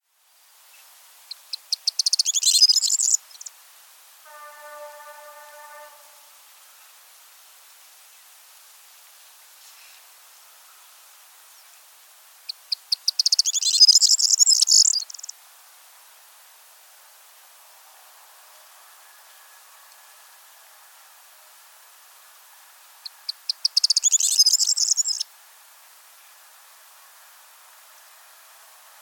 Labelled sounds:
Corn Bunting (Emberiza calandra)
- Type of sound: song
- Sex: male
- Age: adult
- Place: Blackbush Drove near Whittlesey, Cambridgeshire, England, United Kingdom
- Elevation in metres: 0
- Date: 2019-05-21 15:10
- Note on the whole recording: Singing from a roadside telephone wire in an area of very open, high intensity arable cultivation on the fens. High pass filtering and normalisation applied